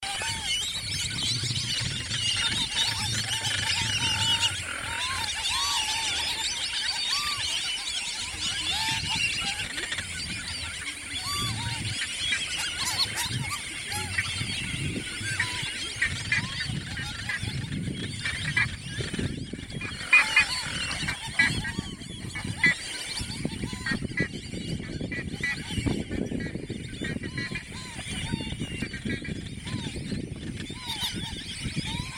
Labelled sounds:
White-faced Whistling Duck (Dendrocygna viduata)
- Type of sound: flight call
- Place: Los Llanos, Apure, Venezuela
- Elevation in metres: 90
- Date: 2010-04-05 00:00